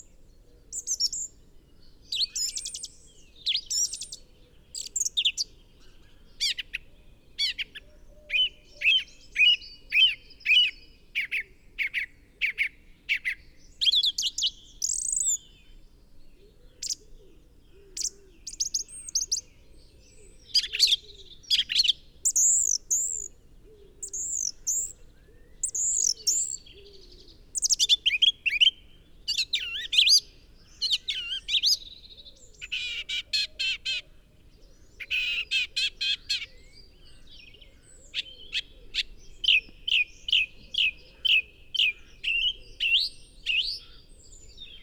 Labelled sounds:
Song Thrush (Turdus philomelos)
- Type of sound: song